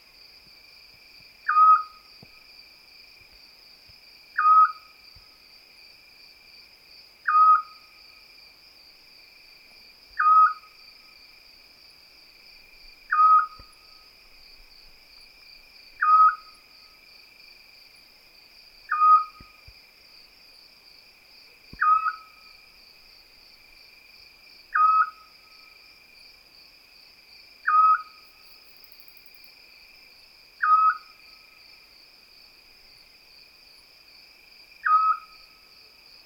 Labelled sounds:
Eurasian Scops Owl (Otus scops)
- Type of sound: call
- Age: adult
- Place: Sierra de las Nieves (Zona de Conejeras), Spain
- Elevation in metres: 1100
- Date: 2020-07-26 00:30